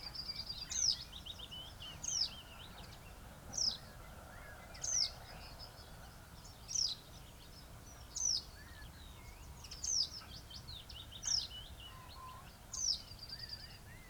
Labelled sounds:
Western Yellow Wagtail (Motacilla flava)